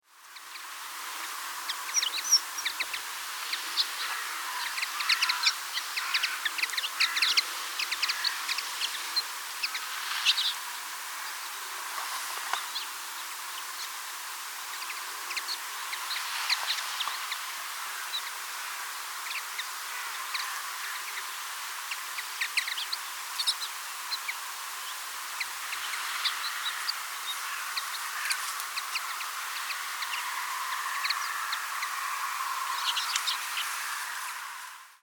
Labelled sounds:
Common Linnet (Linaria cannabina)
- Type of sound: call, flight call
- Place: Chaam, Alphen-Chaam, Noord-Brabant, Netherlands
- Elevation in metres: 10
- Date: 2019-08-18 14:00
- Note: ca 30 vogels opvliegend en fouragerend